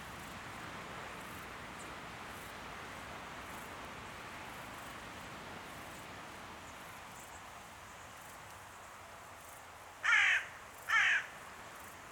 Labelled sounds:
Carrion Crow (Corvus corone)
- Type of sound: call